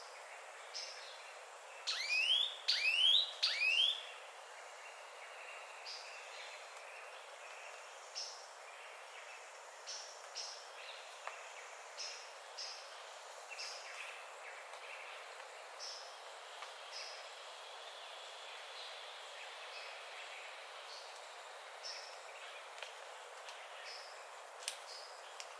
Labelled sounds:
Black-capped Foliage-gleaner (Philydor atricapillus)
- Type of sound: song
- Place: Reserva Ecológica de Guapi Açu (REGUA), RJ, Brazil
- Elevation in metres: 800
- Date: 2015-10-26 10:45